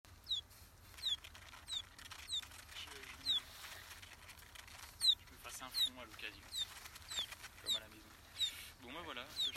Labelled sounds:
Snow Bunting (Plectrophenax nivalis)
- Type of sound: call, flight call
- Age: adult
- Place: Arrondissement de Dunkerque (near Loon-Plage), Nord, Hauts-de-France, France
- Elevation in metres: 10
- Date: 2022-01-10 08:00